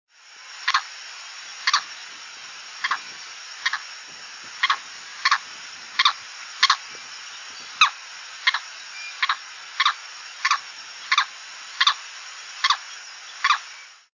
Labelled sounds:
Limpkin (Aramus guarauna)
- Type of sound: song
- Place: Estancia San Juan Poriahu, Corrientes, Argentina
- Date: 1997-11-06